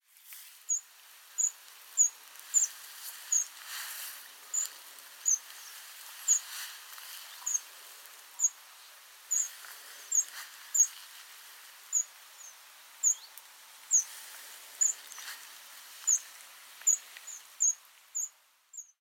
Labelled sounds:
Red Avadavat (Amandava amandava)
- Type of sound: call
- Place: Diaccia Botrona marsh, Castiglione della Pescaia, Italy
- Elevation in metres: 0
- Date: 2021-10-23 11:30